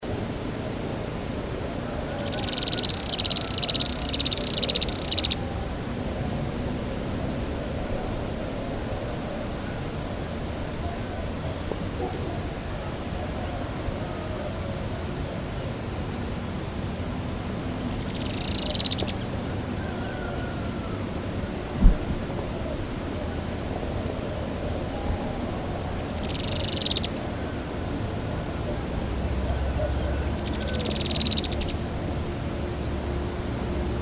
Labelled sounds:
Rusty-vented Canastero (Asthenes dorbignyi)
- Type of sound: dawn song, song
- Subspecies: dorbignyi
- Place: Cochabamba: 1.4 km NW Aiquile, Bolivia
- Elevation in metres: 2310
- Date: 2023-01-15 05:45